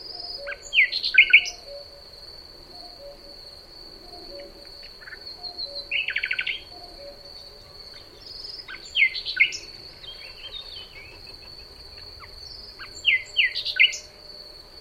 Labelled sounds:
Common Nightingale (Luscinia megarhynchos)
- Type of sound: song
- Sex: male
- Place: Kunszentmiklós, Bács-Kiskun, Hungary
- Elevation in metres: 90
- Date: 2016-05-08 19:10
- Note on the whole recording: The male was singing in a small woodland patch along a small channel. Technical details: Telinga parabola with Sennheiser ME62&K6&FEL MX preamp and Marantz pmd 620 MKII recorder